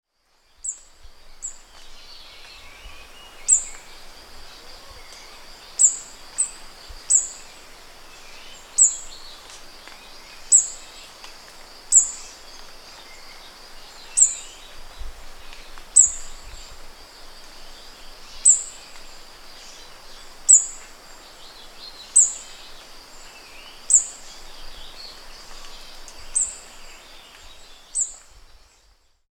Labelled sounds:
Fire-breasted Flowerpecker (Dicaeum ignipectus)
- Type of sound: call
- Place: Tam Dao, Vietnam
- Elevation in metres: 800